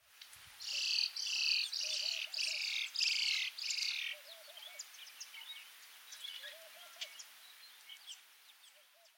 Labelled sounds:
Chestnut-bellied Starling (Lamprotornis pulcher)
- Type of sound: flight call
- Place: Guereo, Thiès, Senegal
- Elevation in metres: 0
- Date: 2016-03-19 08:00